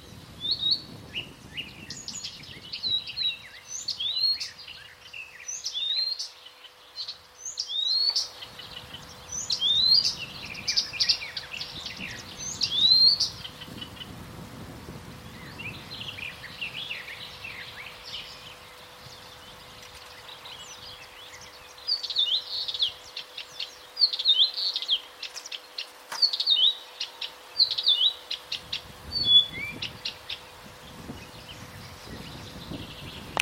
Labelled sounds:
Blyth's Reed Warbler (Acrocephalus dumetorum)
- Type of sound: song